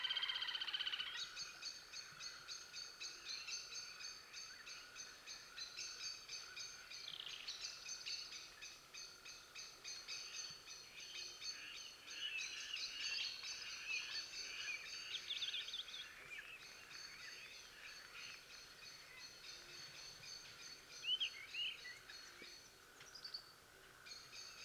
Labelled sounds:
Water Rail (Rallus aquaticus)
- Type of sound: call
- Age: adult
- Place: Tierras de Cantalejo y Santa María la Real de Nieva (near Martín Muñoz de las Posadas), Segovia, Castile and León, Spain
- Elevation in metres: 850
- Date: 2022-03-18 20:00
- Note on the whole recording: Bird call amon the vegetation (reeds). Habitat: gravel pit. Background: Tachybaptus ruficollis, Turdus merula, Erithacus rubecula...)